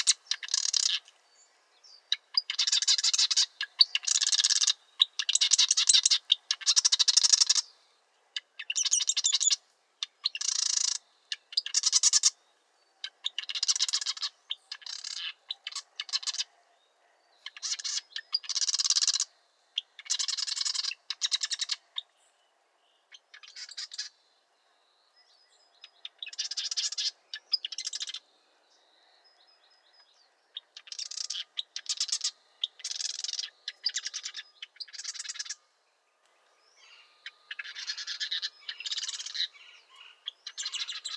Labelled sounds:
Marsh Wren (Cistothorus palustris)
- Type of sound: song